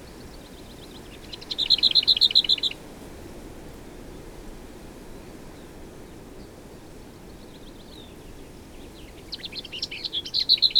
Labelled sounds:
Lesser Whitethroat (Curruca curruca)
- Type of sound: song